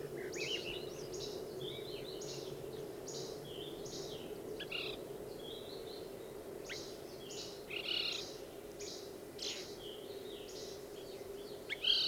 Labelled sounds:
Sooty Fox Sparrow (Passerella unalaschcensis)
- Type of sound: song